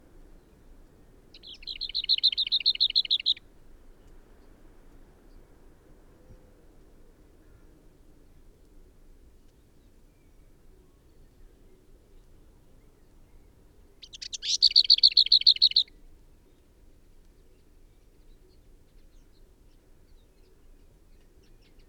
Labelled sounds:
Lesser Whitethroat (Curruca curruca)
- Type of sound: song
- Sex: male
- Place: Ryedale District (near Helperthorpe), North Yorkshire, England, United Kingdom
- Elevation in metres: 80
- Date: 2014-04-14 06:40